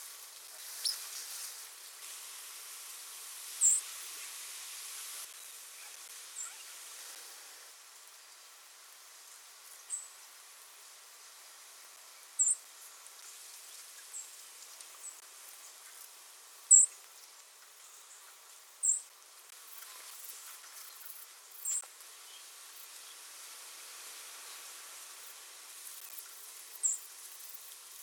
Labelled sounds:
White-throated Sparrow (Zonotrichia albicollis)
- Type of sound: call
- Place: Prad Ar Roué, Ouessant, Finistère, France
- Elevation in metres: 40
- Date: 2021-10-20 11:30